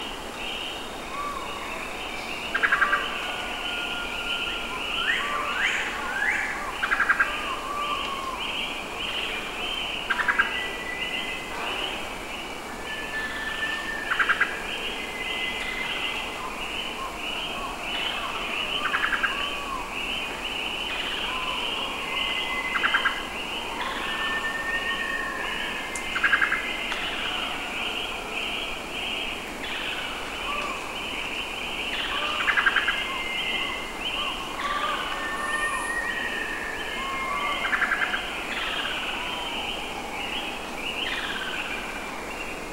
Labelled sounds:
Collared Forest Falcon (Micrastur semitorquatus)